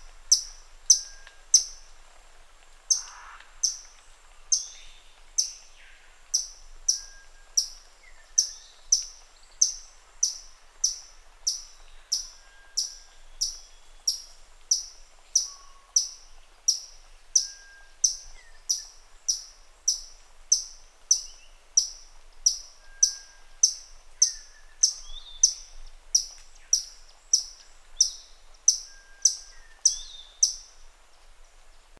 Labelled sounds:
Yellow-browed Tody-Flycatcher (Todirostrum chrysocrotaphum)